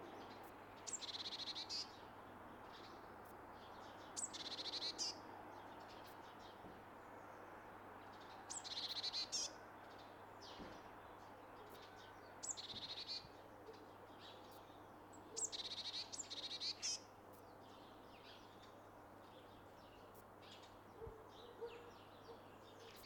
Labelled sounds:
Eurasian Blue Tit (Cyanistes caeruleus)